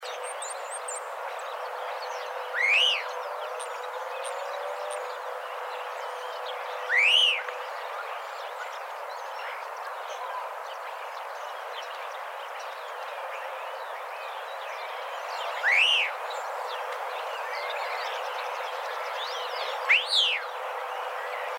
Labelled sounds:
Spotless Starling (Sturnus unicolor)
- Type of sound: call
- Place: Esparreguera, Catalonia, Spain
- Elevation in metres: 190
- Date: 2009-12-08 17:19